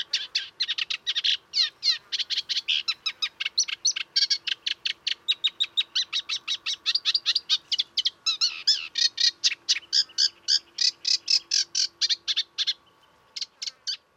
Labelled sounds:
African Reed Warbler (Acrocephalus baeticatus)
- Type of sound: song